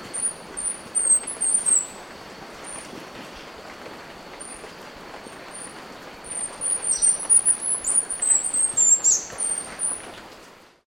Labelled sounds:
Olive Finch (Arremon castaneiceps)
- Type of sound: song